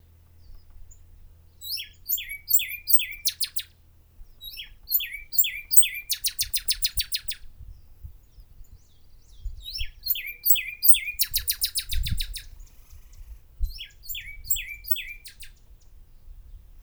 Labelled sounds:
Northern Cardinal (Cardinalis cardinalis)
- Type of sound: song
- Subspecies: superbus
- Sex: female
- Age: adult
- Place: Finisterra, Pima County, Arizona, United States
- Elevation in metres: 950
- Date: 2023-03-25 08:30